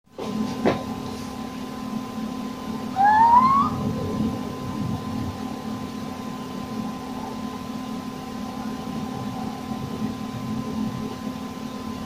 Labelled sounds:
Little Owl (Athene noctua)
- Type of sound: song
- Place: Voždovac (near Beli Potok), Grad Beograd, Vojvodina, Serbia
- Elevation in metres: 180
- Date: 2017-03-26 23:34